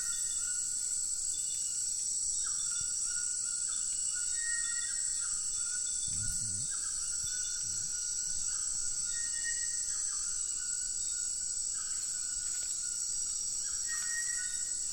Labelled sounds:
Cinereous Tinamou (Crypturellus cinereus)
- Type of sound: song